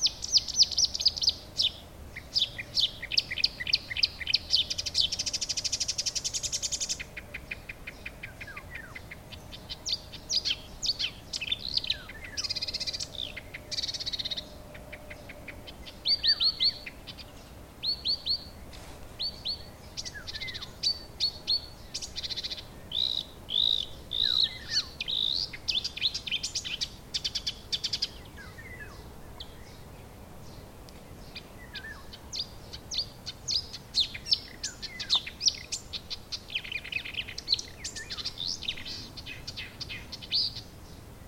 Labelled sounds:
Marsh Warbler (Acrocephalus palustris)